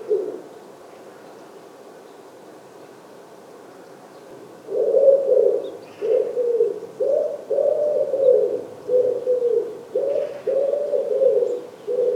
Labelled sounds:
Common Wood Pigeon (Columba palumbus)
- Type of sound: song